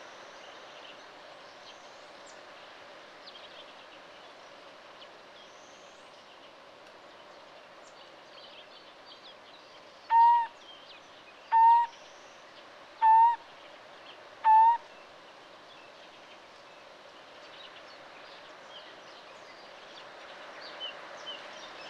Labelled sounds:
Vieillot's Barbet (Lybius vieilloti)
- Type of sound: call